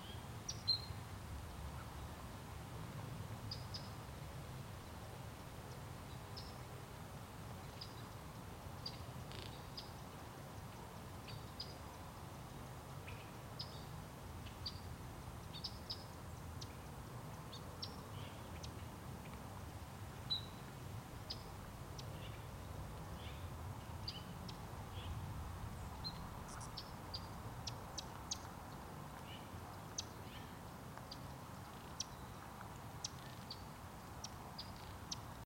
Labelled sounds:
Greater Roadrunner (Geococcyx californianus)
- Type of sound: call